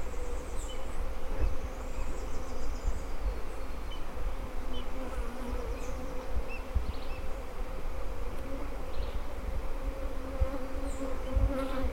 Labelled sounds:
Black-and-white Hawk-Eagle (Spizaetus melanoleucus)
- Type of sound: call